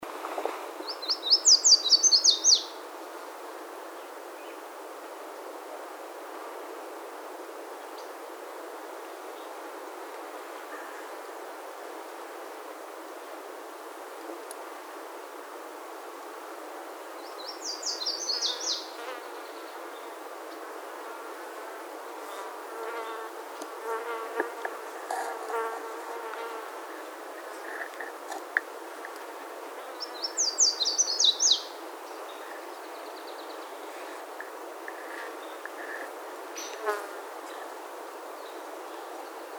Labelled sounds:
Red-faced Warbler (Cardellina rubrifrons)
- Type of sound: song
- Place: Barfoot Park, Cochise Co., Arizona, United States
- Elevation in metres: 2500
- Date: 2009-05-09 12:30
- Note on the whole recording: Natural song from a bird about 2m up in recently leafed-out oak in pine/douglas fir forest